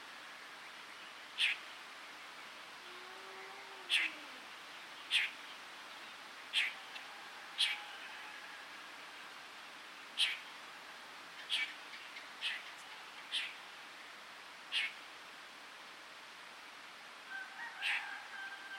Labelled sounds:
Southern Marquesan Reed Warbler (Acrocephalus mendanae)